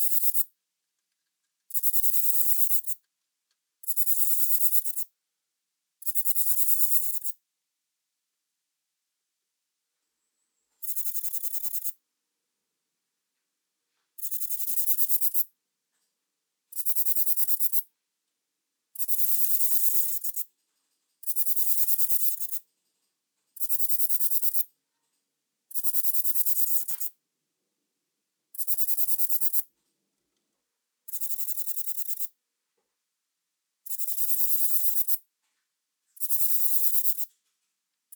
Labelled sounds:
Catalan Saddle Bush-cricket (Sorapagus catalaunicus)